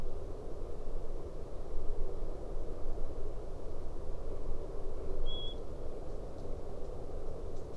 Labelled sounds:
European Golden Plover (Pluvialis apricaria)
- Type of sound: call, flight call
- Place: Coddstown, Wexford, County Wexford, Ireland
- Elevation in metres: 0
- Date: 2023-12-02 06:00
- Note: Nocturnal. One single call